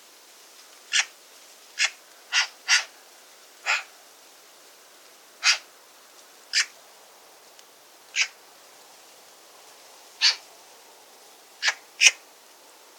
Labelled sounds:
Eurasian Magpie (Pica pica)
- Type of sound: call